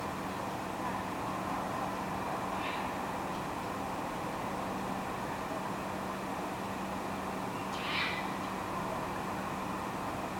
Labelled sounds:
Caspian Tern (Hydroprogne caspia)
- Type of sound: nocturnal flight call
- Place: Skanörs södra stadspark, Vellinge Municipality, Skåne län, Sweden
- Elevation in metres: 0
- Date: 2020-08-14 22:48